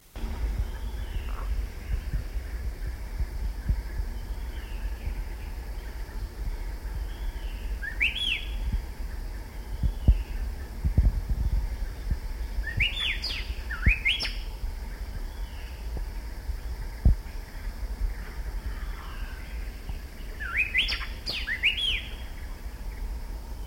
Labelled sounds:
Rufous Limestone Babbler (Gypsophila calcicola)
- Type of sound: song
- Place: (Khao Yai), at the wat (Wat Tumphaphothisat), in Phariburi Province, Thailand
- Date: 1996-06-01
- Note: Previously published on AVoCet as AV5180. Certainty: 100%. ID determined by: not specifically indicated; recordist normally sees birds recorded and indicates if any question; matches XC 20565. GPS: estimate from Google Earth